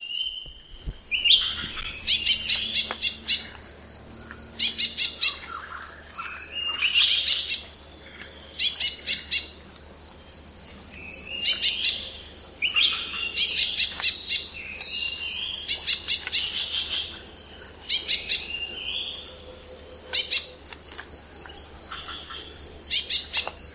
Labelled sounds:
Little Spiderhunter (Arachnothera longirostra)
- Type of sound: call
- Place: Rainforest Discovery Center, Forest Trail, Sepilok, Sandakan, Sabah, Malaysia
- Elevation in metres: 20
- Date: 2015-01-10 10:00